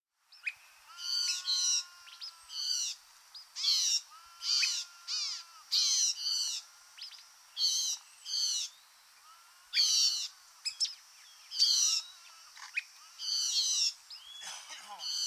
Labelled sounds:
Chivi Vireo (Vireo chivi)
- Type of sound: call
- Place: Bagua Chica, Amazonas, Peru
- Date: 2007-12-27 10:55
- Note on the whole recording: ID certainty 90%, bird not seen. (Archiv. tape 522 side A track 162 seq. A)